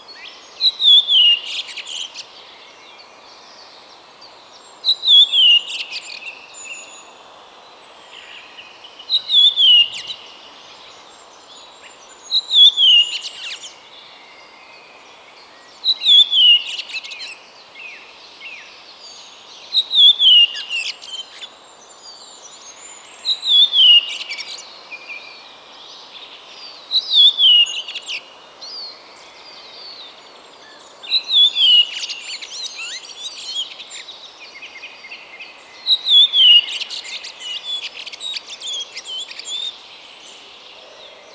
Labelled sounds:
Redwing (Turdus iliacus)
- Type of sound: song